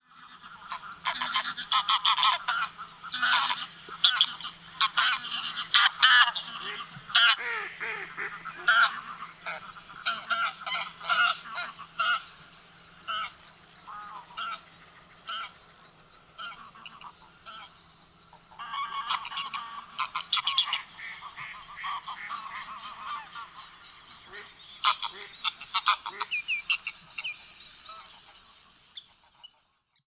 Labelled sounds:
Greylag Goose (Anser anser)
- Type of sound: flight call
- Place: Tullgarnsnäs, Hölö, Södermanland, Sweden
- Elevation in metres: 0
- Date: 2020-09-20 06:52
- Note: Grazed meadows close to a shallow sea bay First 12 geese fly by, then a single goose. Recorded: • flight call, ahnk-ang-ang, e.g. at 0:01 and 0:27.4 Other distinguishable species: • Mallard, Anas platyrhynchos, flight call, quaek-quaek-quak-quak, at 0:06.6 • Great Tit, Parus major, call, ping ping ping, at e.g. 0:14.3 • Common Greenshank, Tringa nebularia, flight call, tyew-tyew-tyew, at e.g. 0:26.3 Recording equipment: • Dodotronic Hi-sound Stereo AOL Parabolic Microphone • Olympus LS-P4 recorder